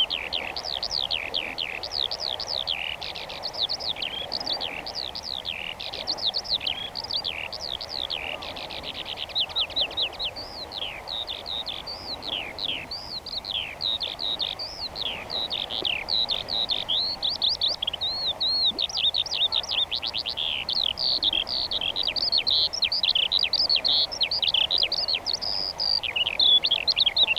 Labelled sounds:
Eurasian Skylark (Alauda arvensis)
- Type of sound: song